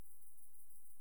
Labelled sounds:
Speckled Bush-cricket (Leptophyes punctatissima)
- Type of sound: calling song
- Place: Vaals, Vijlen, Groenenweg, Netherlands
- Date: 2017-09-01 22:00